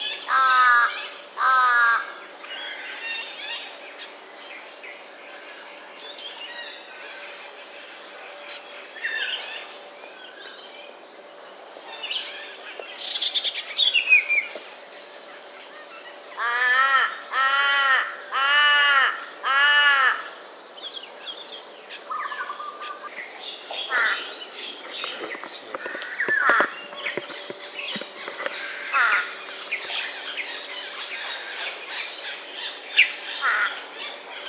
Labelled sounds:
Large-billed Crow (Corvus macrorhynchos)
- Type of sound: call
- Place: Kranji Marshes, Singapore
- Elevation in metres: 15
- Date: 2020-04-06 09:41